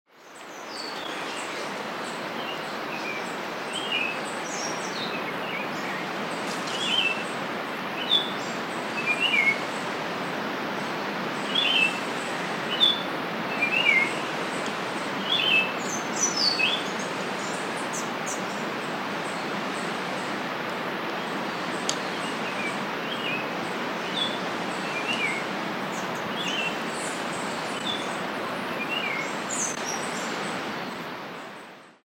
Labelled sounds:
Buff-throated Saltator (Saltator maximus)
- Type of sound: song
- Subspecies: maximus
- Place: Parque Nacional Podocarpus, Bombuscaro, Zamora Chinchipe, Ecuador
- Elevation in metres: 1000
- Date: 2003-11-11 07:30